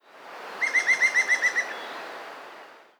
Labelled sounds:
Iberian Green Woodpecker (Picus sharpei)
- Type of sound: song
- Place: Cazeaux-de-Larboust, Haute-Garonne, Occitanie, France
- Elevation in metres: 1100
- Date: 2018-06-02 15:40